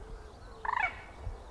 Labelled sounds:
Common Moorhen (Gallinula chloropus)
- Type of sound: call
- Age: adult
- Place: Arrondissement d'Abbeville (near Saigneville), Somme, Hauts-de-France, France
- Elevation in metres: 10
- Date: 2021-04-12 07:56